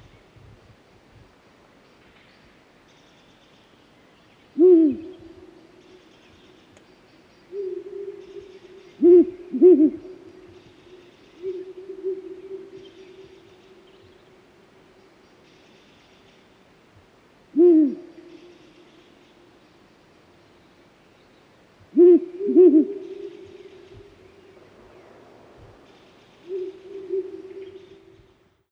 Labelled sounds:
Ural Owl (Strix uralensis)